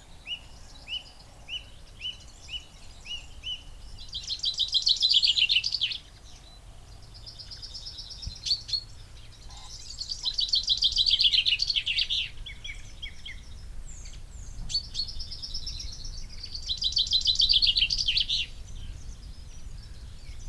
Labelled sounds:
Common Chaffinch (Fringilla coelebs)
- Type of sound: song